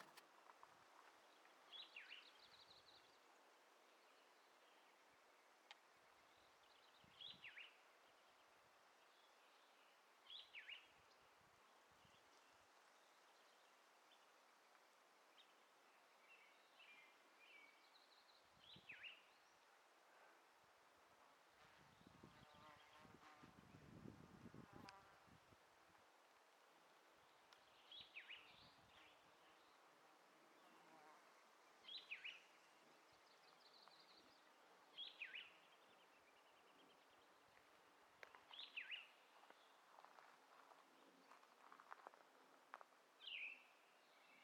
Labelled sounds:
Plumbeous Vireo (Vireo plumbeus)
- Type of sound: call
- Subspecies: plumbeus
- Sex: male
- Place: Rist Canyon, Larimer County, Colorado, United States
- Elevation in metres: 2400
- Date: 2016-06-22 08:20
- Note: Foraging in lower canopy of mixed forest. This call sounded like a song phrase, as if the bird was a broken record, stuck on one song phrase, whereas normally the phrases are variable. It returns to normal song phrases at the end of the clip, which was filtered for clarity